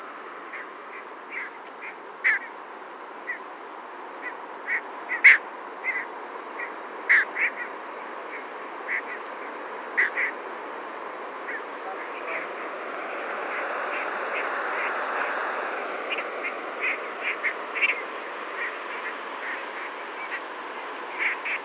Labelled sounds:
Little Bittern (Ixobrychus minutus)
- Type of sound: flight call
- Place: Siyazan, Azerbaijan
- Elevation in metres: -30
- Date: 2017-10-04 19:00